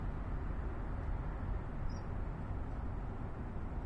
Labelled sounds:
Eurasian Coot (Fulica atra)
- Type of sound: nocturnal flight call
- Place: Wolfenbüttel, Niedersachsen, Germany
- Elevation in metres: 90
- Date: 2021-04-07 21:04